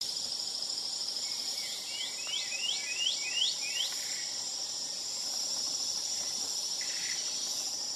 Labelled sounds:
Rose-breasted Chat (Granatellus pelzelni)
- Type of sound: song
- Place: Laguna el peregrino, Caqueta, Colombia
- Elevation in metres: 160
- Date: 2017-03-21 08:55